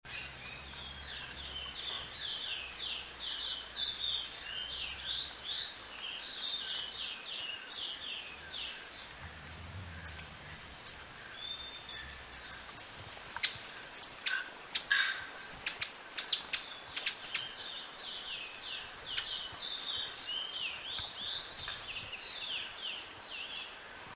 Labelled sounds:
Grey-and-gold Tanager (Poecilostreptus palmeri)
- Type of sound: call
- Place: Bahia Solano - El Valle road, Colombia
- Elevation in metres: 60
- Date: 2014-03-09